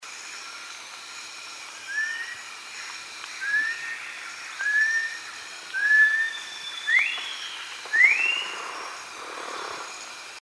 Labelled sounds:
Orange-backed Troupial (Icterus croconotus)
- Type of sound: song
- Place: Parque Estadual Chandless, Santa Rosa do Purus, Acre, Brazil
- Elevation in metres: 220
- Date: 2008-08-06 8:11
- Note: DCB 627-10a